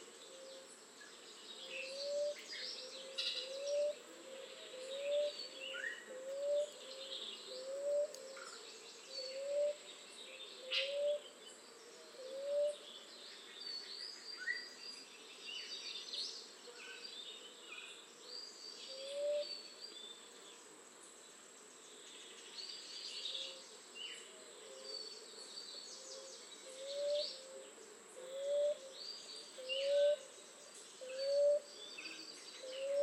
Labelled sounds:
Common Ground Dove (Columbina passerina)
- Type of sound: song